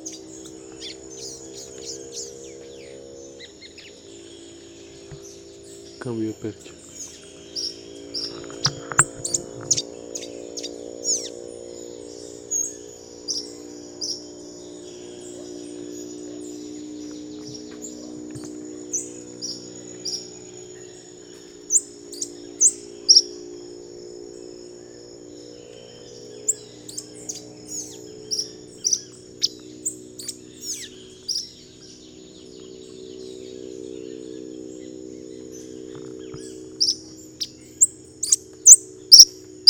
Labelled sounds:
Scaly-breasted Hummingbird (Phaeochroa cuvierii)
- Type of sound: song